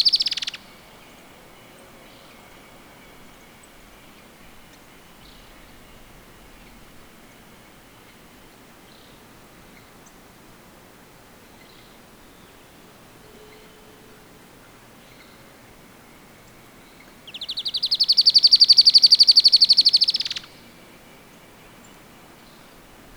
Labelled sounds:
Long-tailed Cinclodes (Cinclodes pabsti)
- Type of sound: song